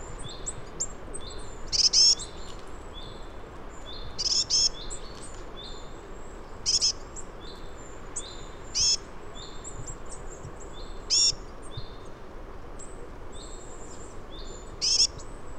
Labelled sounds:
Coal Tit (Periparus ater)
- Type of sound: call